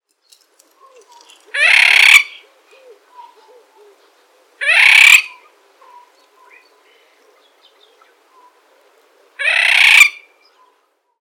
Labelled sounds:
Crowned Lapwing (Vanellus coronatus)
- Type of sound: call
- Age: adult
- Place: City of Matlosana (near Klerksdorp), Southern DC, North West, South Africa
- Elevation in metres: 1300
- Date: 2021-04-25 15:00
- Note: Two birds making warning call on pavement in suburbia